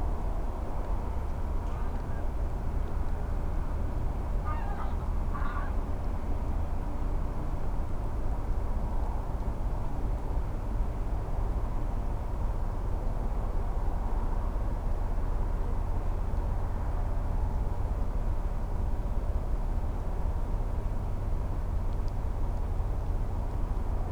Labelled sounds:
Greylag Goose (Anser anser)
- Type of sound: nocturnal flight call
- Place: Arrondissement de Meaux (near Mouroux), Seine-et-Marne, Île-de-France, France
- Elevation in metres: 110
- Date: 2024-02-04 00:24